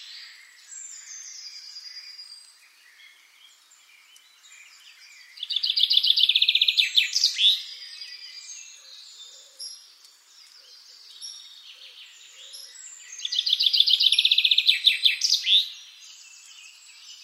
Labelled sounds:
Common Chaffinch (Fringilla coelebs)
- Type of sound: song